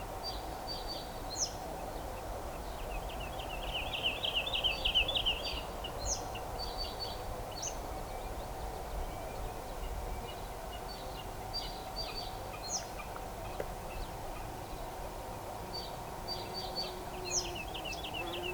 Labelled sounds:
Common Reed Bunting (Emberiza schoeniclus)
- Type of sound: song